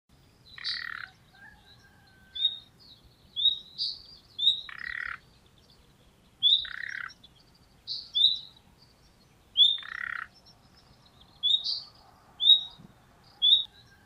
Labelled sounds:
Common Nightingale (Luscinia megarhynchos)
- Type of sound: alarm call, call
- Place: Oder-Spree (near Storkow (Mark)), Brandenburg, Germany
- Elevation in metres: 40
- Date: 2019-07-01 04:47